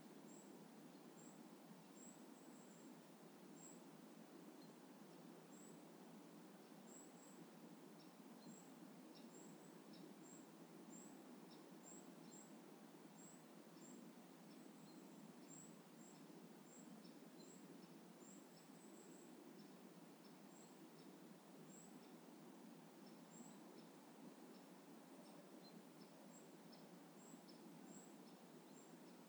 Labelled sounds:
Goldcrest (Regulus regulus)
- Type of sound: call